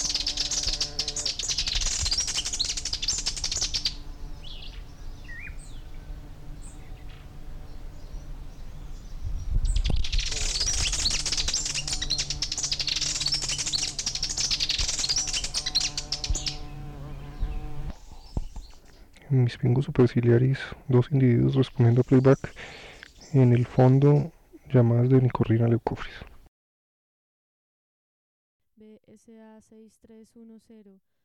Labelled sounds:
Superciliaried Hemispingus (Thlypopsis superciliaris)